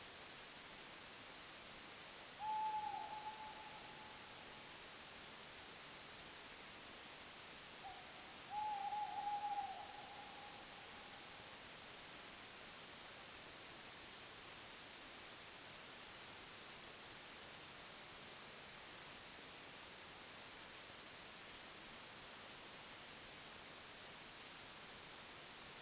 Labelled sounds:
Tawny Owl (Strix aluco)
- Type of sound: song
- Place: Nanchez, Jura, Bourgogne-Franche-Comté, France
- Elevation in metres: 1000
- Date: 2021-03-26 23:00